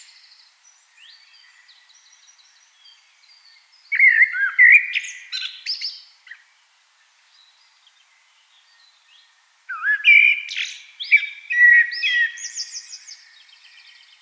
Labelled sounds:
Common Blackbird (Turdus merula)
- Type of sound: song